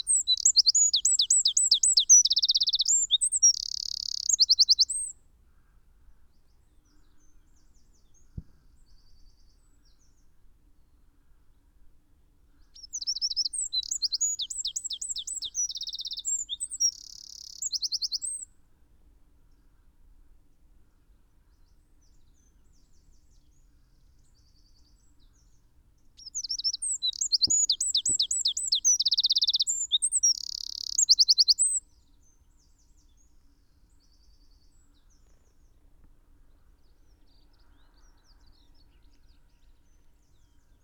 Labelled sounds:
Eurasian Wren (Troglodytes troglodytes)
- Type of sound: song